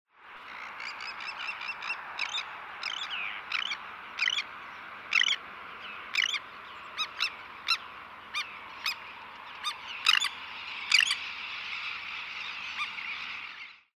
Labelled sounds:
Elegant Tern (Thalasseus elegans)
- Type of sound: flight call
- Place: Bolsa Chica Ecological Preserve, Huntington Beach, Orange County, California, United States
- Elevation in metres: 0
- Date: 2015-04-09 09:25
- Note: pair flying to colony